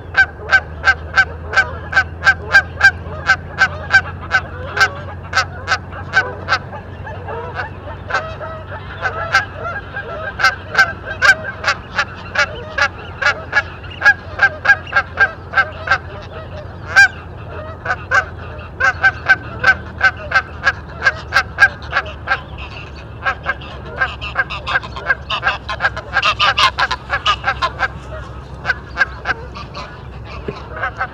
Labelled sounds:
Canada Goose (Branta canadensis)
- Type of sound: call